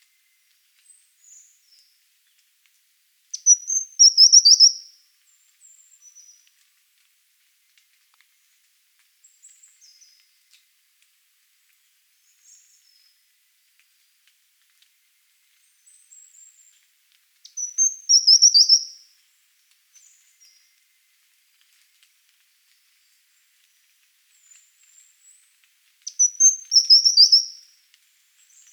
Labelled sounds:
Taiwan Cupwing (Pnoepyga formosana)
- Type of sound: song